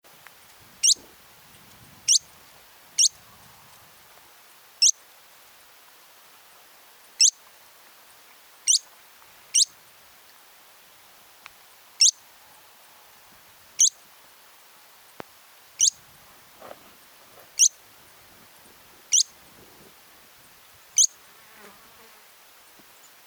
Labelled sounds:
Sharp-billed Canastero (Asthenes pyrrholeuca)
- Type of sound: call
- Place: Estancia la Ascensión, Lago Buenos Aires, Santa Cruz, Argentina
- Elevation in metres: 220
- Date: 2018-01-25 13:00
- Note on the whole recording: Calling from a large shrub about 5ft away